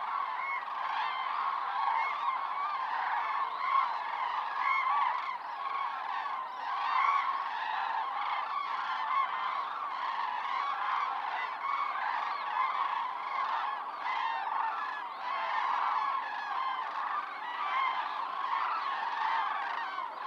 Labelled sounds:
Common Crane (Grus grus)